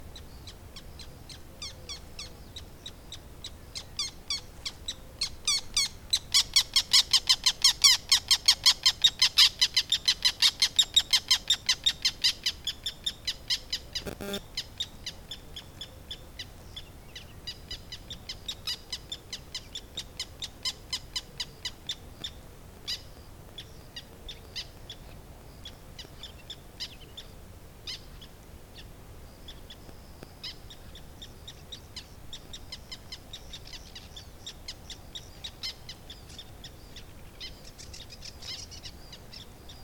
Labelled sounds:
Black Tern (Chlidonias niger)
- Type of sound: alarm call
- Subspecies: niger
- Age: adult
- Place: Csárdaszállás, Békési, Békés County, Hungary
- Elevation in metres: 80
- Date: 2022-07-29 06:00
- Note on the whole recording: No modification. Sorry about the occasional mobile phone interference. An adult Black Tern flew about and called above a paddyfield. On this recording, the bird was certainly alarmed at my presence (there was a fledged juvenile nearby). The adult repeatedly flew away and came back to me, screeching loud. Same bird as on XC744220